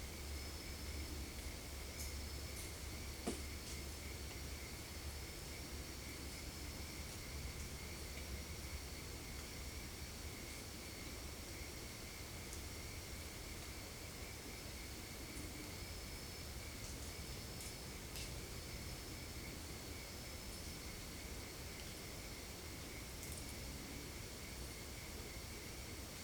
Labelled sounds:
Black-banded Owl (Strix huhula)